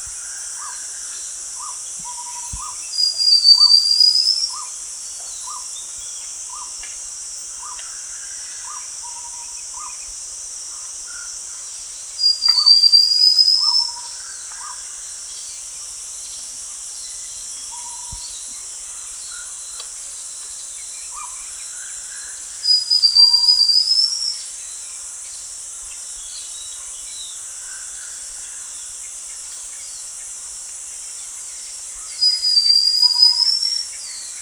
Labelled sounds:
Grey-throated Babbler (Stachyris nigriceps)